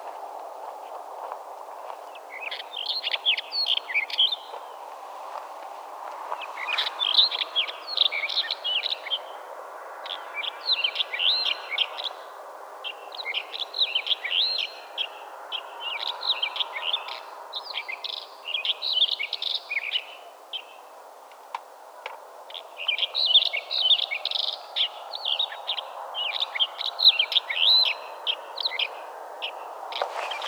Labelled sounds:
Black Wheatear (Oenanthe leucura)
- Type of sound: song
- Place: Imiter, Ouarzazate Province, Drâa-Tafilalet, Morocco
- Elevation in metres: 1500
- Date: 2024-03-11 16:00